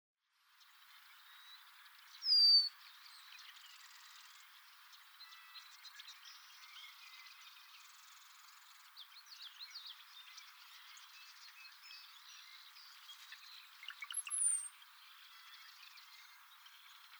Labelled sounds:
Brown-headed Cowbird (Molothrus ater)
- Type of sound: call
- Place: Finney Lake, Calipatria, Imperial County, California, United States
- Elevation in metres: -50
- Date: 2012-03-14 07:11